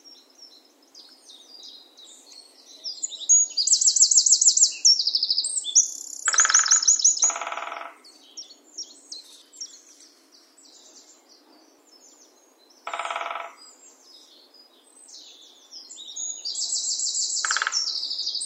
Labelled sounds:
Great Spotted Woodpecker (Dendrocopos major)
- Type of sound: drumming